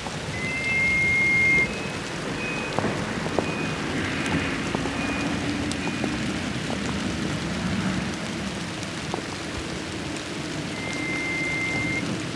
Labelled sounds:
Bicolored Antpitta (Grallaria rufocinerea)
- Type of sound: song